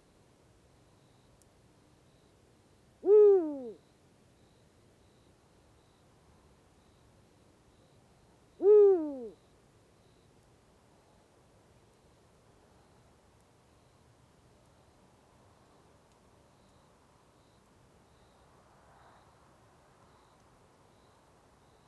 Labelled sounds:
Eurasian Eagle-Owl (Bubo bubo)
- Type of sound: song